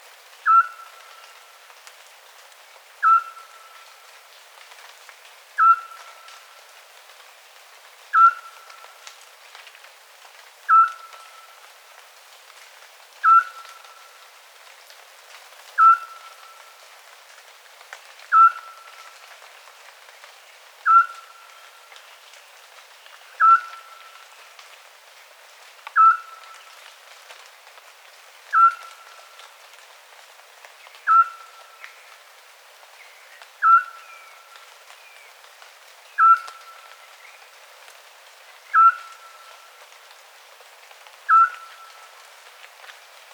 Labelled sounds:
Eurasian Scops Owl (Otus scops)
- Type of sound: song
- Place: Bei Leuenberg, County Märkisch-Oderland, Fed. State Brandenburg., Germany
- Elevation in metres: 109
- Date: 2012-06-06 22:00